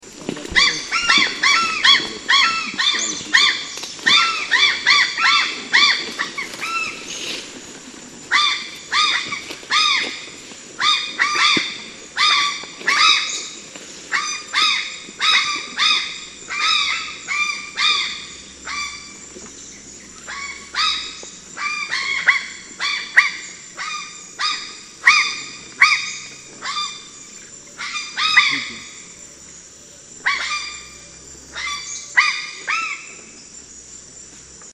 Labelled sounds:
Grey Crow (Corvus tristis)
- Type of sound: call
- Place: Nimbokrang, Papua, New Guinea, Indonesia
- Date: 2009-07-15